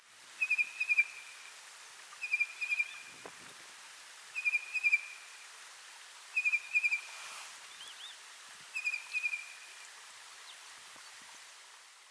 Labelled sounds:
Bokmakierie (Telophorus zeylonus)
- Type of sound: song
- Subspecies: zeylonus
- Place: Gates of Paradise, Malealea, Mafeteng, Lesotho
- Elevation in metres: 2000
- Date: 2014-02-22 11:30